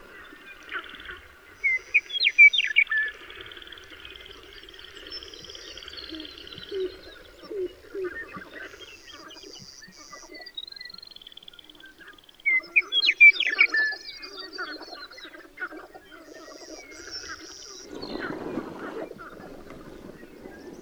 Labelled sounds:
Sharp-tailed Grouse (Tympanuchus phasianellus)
- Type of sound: lek display